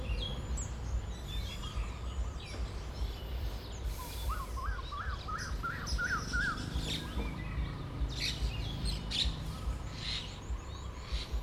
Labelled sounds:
Asian Koel (Eudynamys scolopaceus)
- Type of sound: song
- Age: adult
- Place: Cha Am, near Nong Chaeng Alley, Thailand
- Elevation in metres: 10
- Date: 2023-02-05 08:41